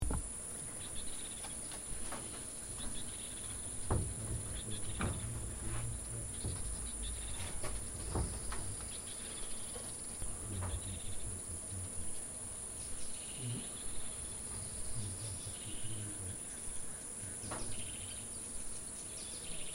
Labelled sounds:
Chattering Cisticola (Cisticola anonymus)
- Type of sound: song
- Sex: male
- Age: adult
- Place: Lobeke National Park, Petite savanna, Cameroon
- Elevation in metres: 420
- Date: 2019-03-14 08:00
- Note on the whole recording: Several males seen and heard near the platform, in the ecotone pasture-palm-forest. Recording distance was 15 meters